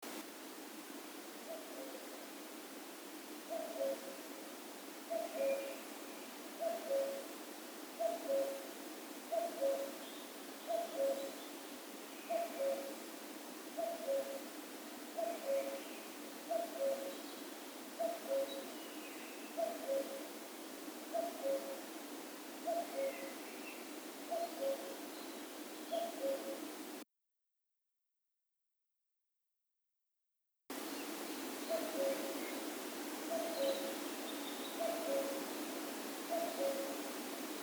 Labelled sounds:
Common Cuckoo (Cuculus canorus)
- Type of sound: song
- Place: Siebentischwald, Augsburg, Bavarian Swabia, Bavaria -weLAGERÄ-kl.tan2, Germany
- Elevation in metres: 500
- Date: 2016-05-10 14:30
- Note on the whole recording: "6 cuts" -- in mixed forest -- sound was trapped